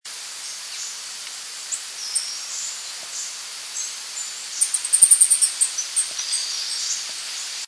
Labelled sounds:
Red-necked Tanager (Tangara cyanocephala)
- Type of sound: call
- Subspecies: cearensis
- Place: Serra de Baturité, Ceará, Brazil
- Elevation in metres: 850
- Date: 2006-09-03 08:20